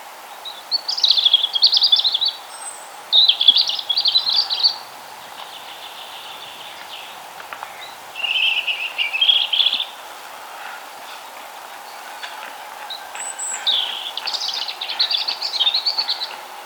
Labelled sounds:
European Robin (Erithacus rubecula)
- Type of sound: song
- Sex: male
- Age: adult
- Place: Muzey-zapovednik "Schyolokovskiy khutor" (near Nizhnij Novgorod), Nizhny Novgorod Urban Okrug, Nizhegorodskaya oblast', Russian Federation
- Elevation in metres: 140
- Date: 2020-05-02 10:12